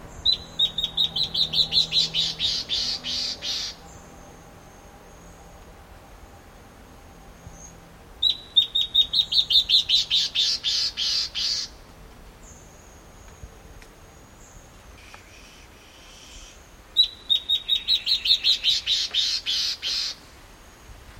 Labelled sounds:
Guianan Warbling Antbird (Hypocnemis cantator)
- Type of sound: song
- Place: La Escalera, Bolívar, Venezuela
- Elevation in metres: 1400
- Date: 2015-02-04 00:00